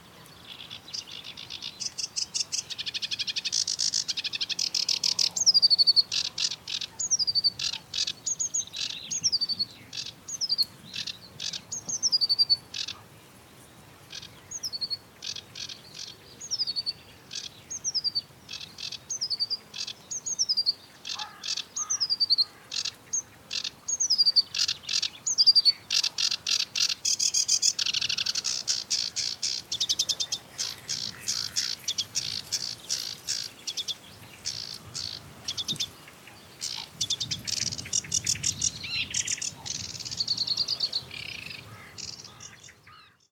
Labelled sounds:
Sedge Warbler (Acrocephalus schoenobaenus)
- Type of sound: song